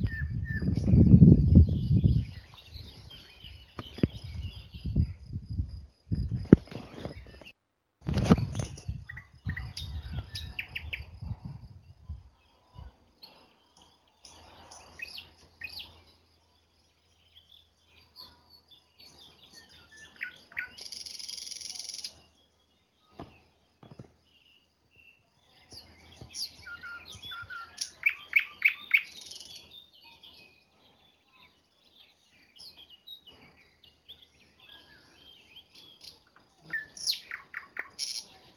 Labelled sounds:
Thrush Nightingale (Luscinia luscinia)
- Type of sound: song